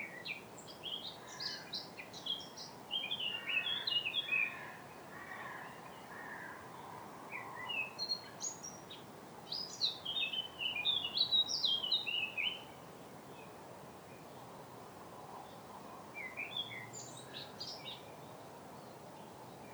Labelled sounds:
Eurasian Blackcap (Sylvia atricapilla)
- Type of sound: song